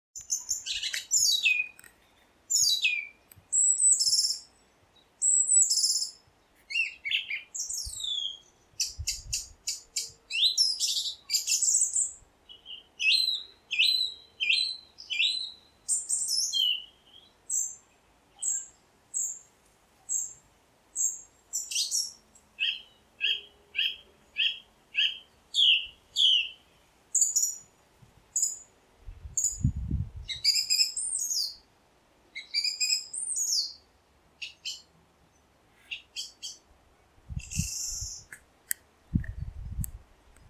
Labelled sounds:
Song Thrush (Turdus philomelos)
- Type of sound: song
- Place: Paignton Devon, United Kingdom
- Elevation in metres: 40
- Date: 2020-07-25 15:00